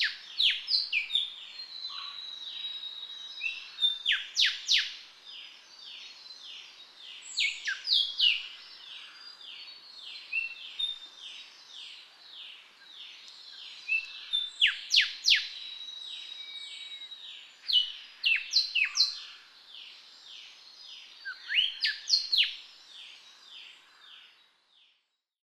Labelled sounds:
Bornean Whistler (Pachycephala hypoxantha)
- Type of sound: song